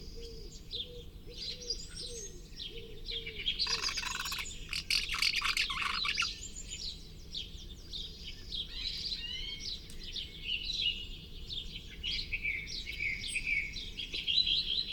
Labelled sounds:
Common House Martin (Delichon urbicum)
- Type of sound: begging call
- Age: juvenile
- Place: Ryedale District (near Helperthorpe), North Yorkshire, England, United Kingdom
- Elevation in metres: 80
- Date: 2007-07-19 04:23
- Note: House martin calls ... not filtered ... parabolic ... recorded around a house martin's nest